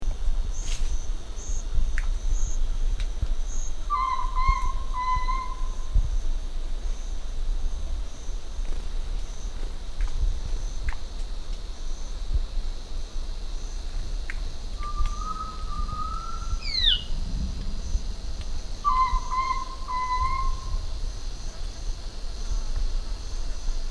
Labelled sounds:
Band-tailed Manakin (Pipra fasciicauda)
- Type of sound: song
- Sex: male
- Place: Estação de Pesquisa do Canguçu - Pium - Tocantins State, Brazil
- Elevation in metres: 180
- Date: 2009-11-06 10:30